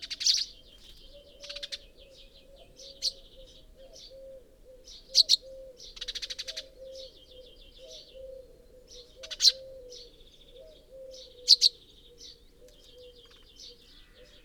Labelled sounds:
Eurasian Tree Sparrow (Passer montanus)
- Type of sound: call